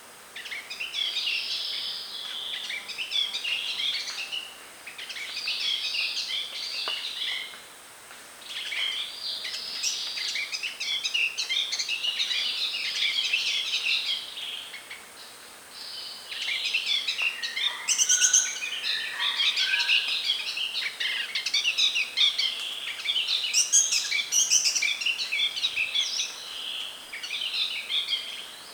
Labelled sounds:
Hairy-backed Bulbul (Tricholestes criniger)
- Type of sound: song
- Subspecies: criniger
- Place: Tham Jia Substation, Khlong Saeng Wildlife Sanctuary, Suratthani Province, Thailand
- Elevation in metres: 140
- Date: 2016-03-31 09:50
- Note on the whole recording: Three individuals seen. 8 seconds removed at 1:06